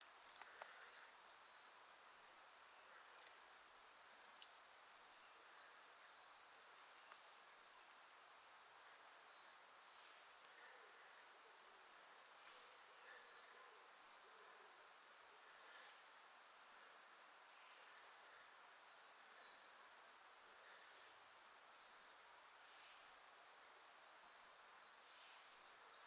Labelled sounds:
Eurasian Treecreeper (Certhia familiaris)
- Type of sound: call
- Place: Hecho, Huesca, Aragón, Spain
- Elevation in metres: 1200
- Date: 2016-07-24 08:30